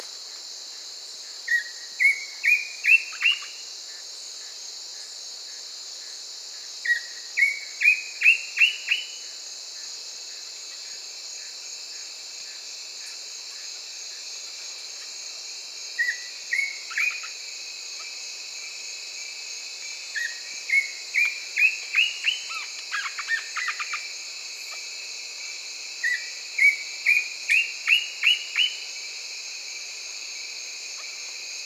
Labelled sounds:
Black Antbird (Cercomacroides serva)
- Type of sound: song
- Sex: male
- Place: Reserva Natural Palmarí, Rio Javarí, AM, Brazil
- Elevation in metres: 80
- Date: 2018-09-04 10:00